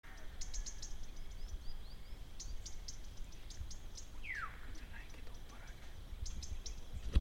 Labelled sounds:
Slaty-blue Flycatcher (Ficedula tricolor)
- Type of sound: alarm call, call
- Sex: male
- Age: adult
- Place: Shivkhola, Darjeeling, west Bengal, India
- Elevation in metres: 300
- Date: 2019-12-24 09:00